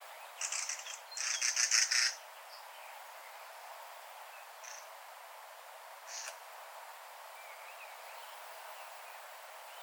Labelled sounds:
Mistle Thrush (Turdus viscivorus)
- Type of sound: alarm call
- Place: Neuburg-Schrobenhausen (near Neuburg), Oberbayern, Bayern, Germany
- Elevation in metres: 380
- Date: 2015-03-22 10:00